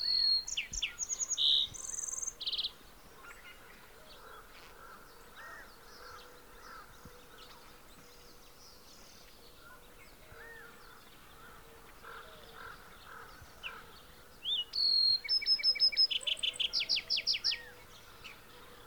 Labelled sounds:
Lark Sparrow (Chondestes grammacus)
- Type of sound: song